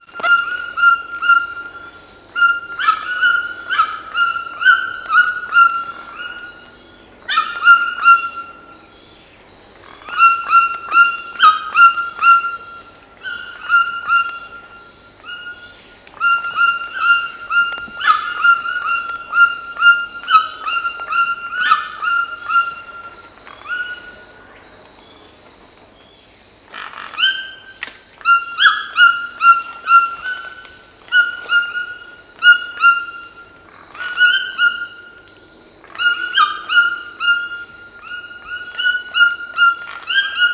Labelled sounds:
White-throated Toucan (Ramphastos tucanus)
- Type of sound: call
- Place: Madre de Dios, CICRA-Los Amigos Research Station, Peru
- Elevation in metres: 280
- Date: 2010-08-18 07:00
- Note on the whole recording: group of 4; canopy of lowland tropical forest; Field Number: JRS 007